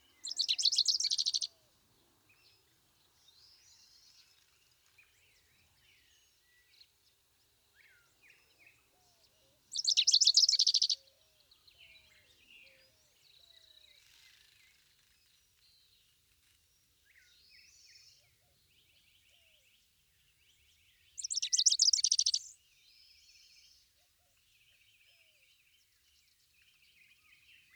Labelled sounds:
Rufous-crowned Sparrow (Aimophila ruficeps)
- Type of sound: song
- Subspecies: australis
- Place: San Pablo Etla, San Pablo Etla, Oaxaca, Mexico
- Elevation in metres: 1800
- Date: 2022-06-14 08:53